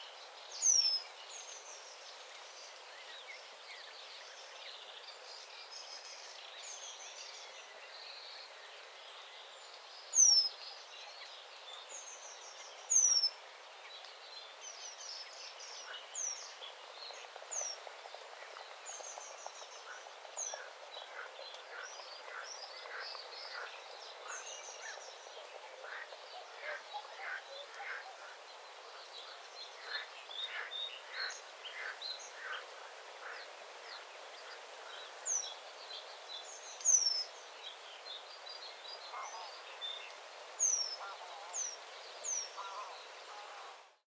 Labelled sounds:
Eurasian Penduline Tit (Remiz pendulinus)
- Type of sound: call